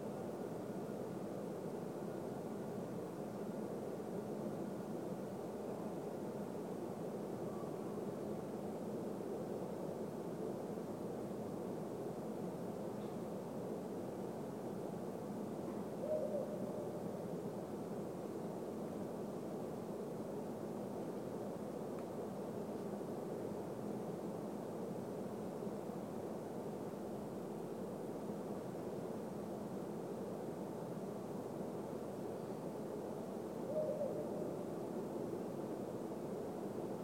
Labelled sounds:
Himalayan Owl (Strix nivicolum)
- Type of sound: song